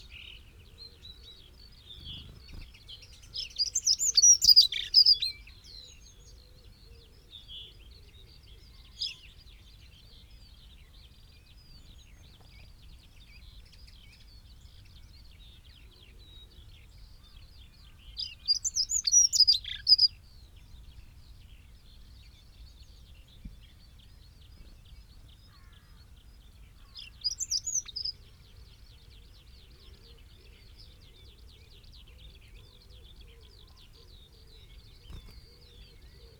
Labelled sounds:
Dunnock (Prunella modularis)
- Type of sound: song
- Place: Ryedale District (near Helperthorpe), North Yorkshire, England, United Kingdom
- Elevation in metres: 80
- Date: 2016-04-06 15:14